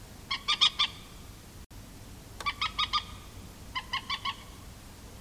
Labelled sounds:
Common Moorhen (Gallinula chloropus)
- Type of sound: nocturnal flight call
- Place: Hasselt, Zwartewaterland, Overijssel, Netherlands
- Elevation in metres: 0
- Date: 2020-04-06 01:30